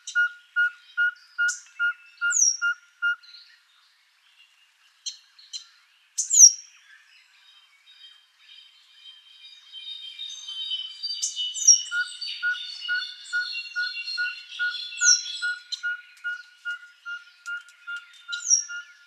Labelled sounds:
Colima Pygmy Owl (Glaucidium palmarum)
- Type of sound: song